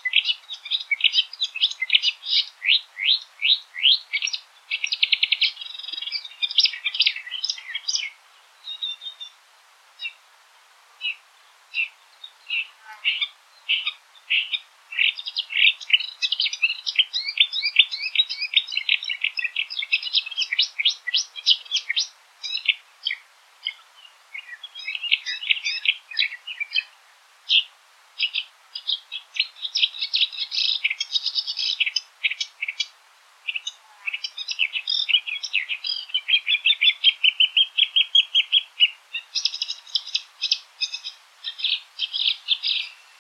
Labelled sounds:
Marsh Warbler (Acrocephalus palustris)
- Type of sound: song